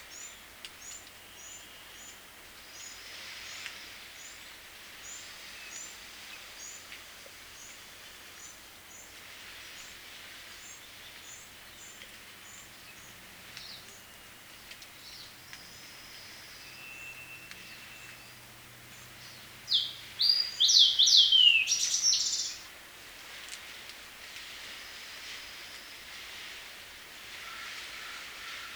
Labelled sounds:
Sooty Fox Sparrow (Passerella unalaschcensis)
- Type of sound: song